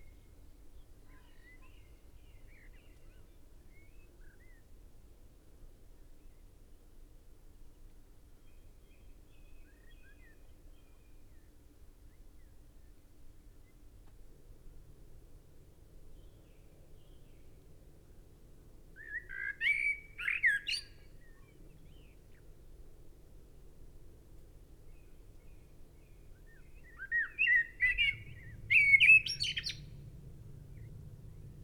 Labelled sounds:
Common Blackbird (Turdus merula)
- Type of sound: song